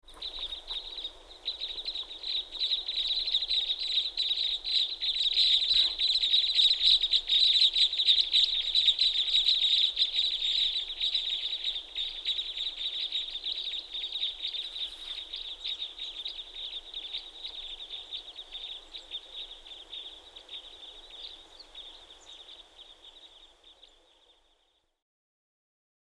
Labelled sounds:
Red Crossbill (Loxia curvirostra)
- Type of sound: flight call
- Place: Gmina Lipowiec Kościelny (near Cegielnia Lewicka), mławski, mazowieckie, Poland
- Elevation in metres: 150
- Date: 2017-01-17 11:00